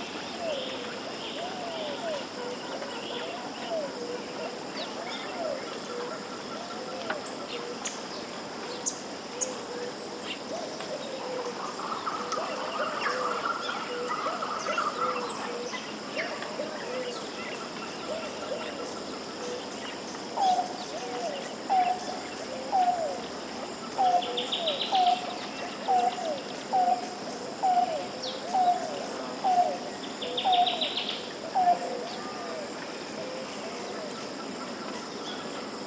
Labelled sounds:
Pearly-breasted Cuckoo (Coccyzus euleri)
- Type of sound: song